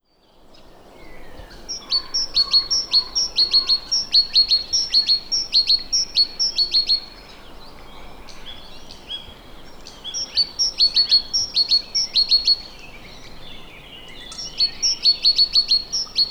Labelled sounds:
Great Tit (Parus major)
- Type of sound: song
- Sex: male
- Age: adult
- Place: Tierra de Campos (near Villanueva del Campo), Zamora, Castile and León, Spain
- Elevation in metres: 750
- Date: 2024-04-03 15:00